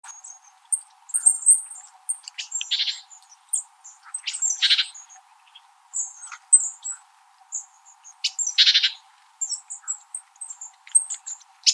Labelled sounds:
Great Tit (Parus major)
- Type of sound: call
- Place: East of AWO-Wohnheim, Haunstetten Ost - & here Augsburger Stadtwald, Germany
- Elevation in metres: 500
- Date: 2018-01-11 09:30